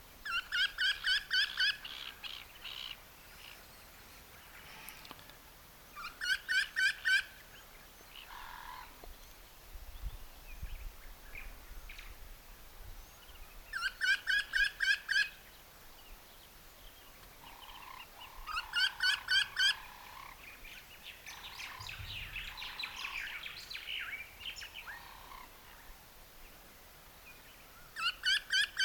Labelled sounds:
Red-throated Wryneck (Jynx ruficollis)
- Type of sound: call